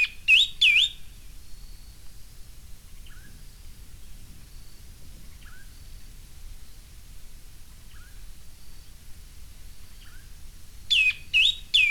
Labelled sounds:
Greenish Schiffornis (Schiffornis virescens)
- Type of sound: song